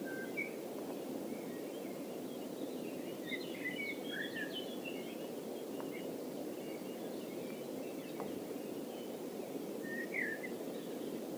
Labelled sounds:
Common Blackbird (Turdus merula)
- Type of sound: song